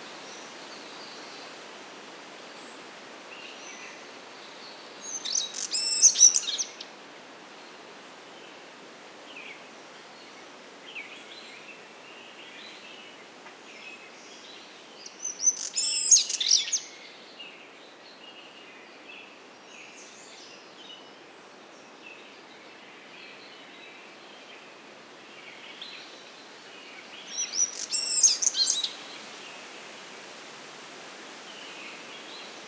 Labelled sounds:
Reunion Stonechat (Saxicola tectes)
- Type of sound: song